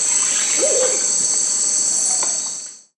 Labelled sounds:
Capped Heron (Pilherodius pileatus)
- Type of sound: flight call
- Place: Sani Lodge, Sucumbíos, Ecuador
- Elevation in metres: 240
- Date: 2019-06-03 16:30